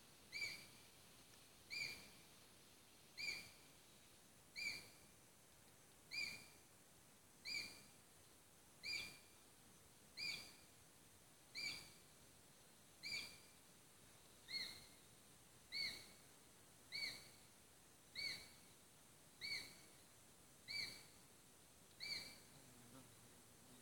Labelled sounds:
Crested Eagle (Morphnus guianensis)